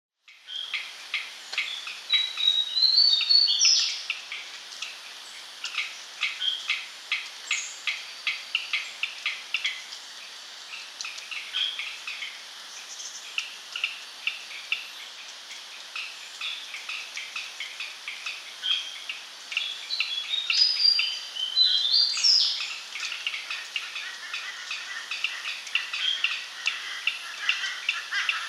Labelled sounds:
Brown Fantail (Rhipidura drownei)
- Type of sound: song
- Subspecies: drownei
- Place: Aiope headwaters, Kunua District, Autonomous Region of Bougainville, Papua New Guinea
- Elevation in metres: 1440
- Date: 2019-10-31 07:00